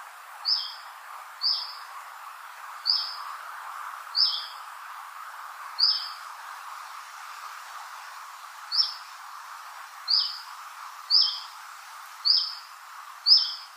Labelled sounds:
Common Chiffchaff (Phylloscopus collybita)
- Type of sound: call